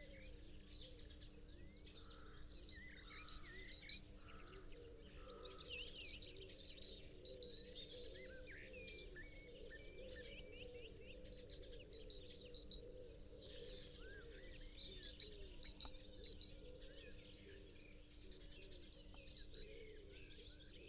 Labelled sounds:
Great Tit (Parus major)
- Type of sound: call